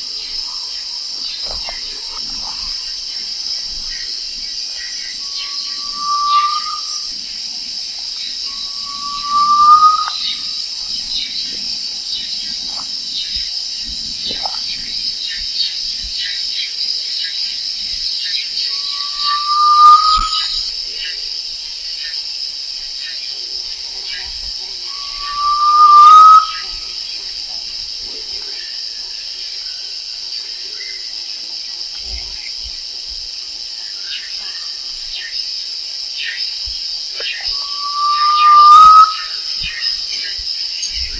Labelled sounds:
Garnet Pitta (Erythropitta granatina)
- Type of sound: song